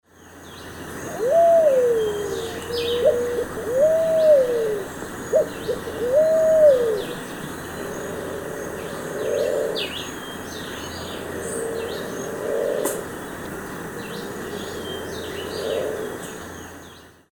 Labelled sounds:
Pale-vented Pigeon (Patagioenas cayennensis)
- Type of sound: song, growl
- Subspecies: occidentalis
- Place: Guayas: Cerro Blanco, Ecuador
- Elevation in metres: 300